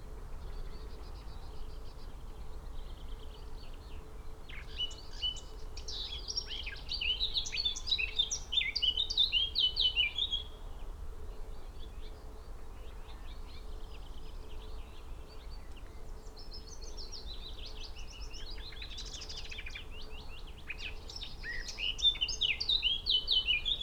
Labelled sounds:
Eurasian Blackcap (Sylvia atricapilla)
- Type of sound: song